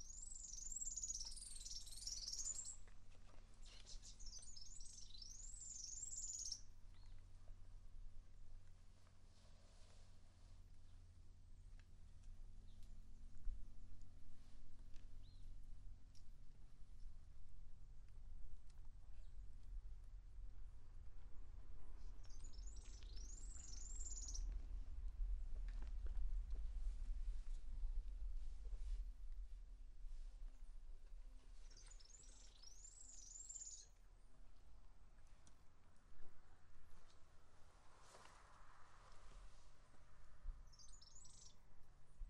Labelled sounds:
Citrine Warbler (Myiothlypis luteoviridis)
- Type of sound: song